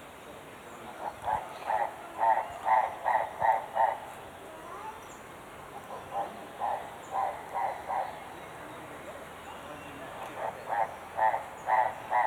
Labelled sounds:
Hartlaub's Turaco (Tauraco hartlaubi)
- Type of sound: call
- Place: Near Kabete Springs, Lower Kabete, Nairobi County, Kenya
- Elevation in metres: 1800
- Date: 2023-10-20 16:57